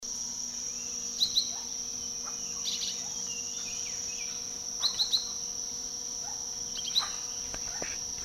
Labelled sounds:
Yellow-throated Euphonia (Euphonia hirundinacea)
- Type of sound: song
- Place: Parque Eco-Arqueológico Los Naranjos, Santa Cruz de Yojoa, Cortés, Honduras
- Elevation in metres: 650
- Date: 2015-07-20 09:00